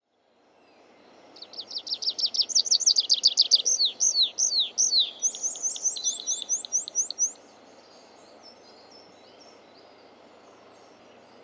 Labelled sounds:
Tree Pipit (Anthus trivialis)
- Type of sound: song, Perched song
- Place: Xinzo, Brión, A Coruña, Galicia, Spain
- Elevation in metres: 100
- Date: 2024-04-09 17:00